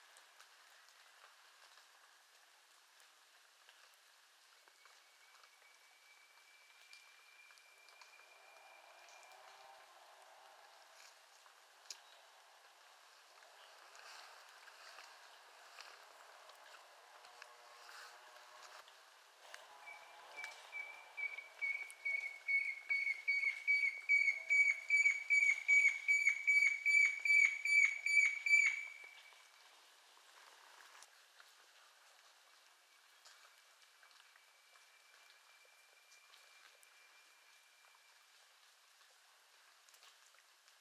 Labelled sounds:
Eared Quetzal (Euptilotis neoxenus)
- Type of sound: song